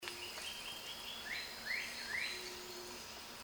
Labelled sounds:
Northern Barred Woodcreeper (Dendrocolaptes sanctithomae)
- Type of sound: song
- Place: Rio Bravo Research Area, Orange Walk Dist., Belize
- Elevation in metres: 100
- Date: 1994-02-26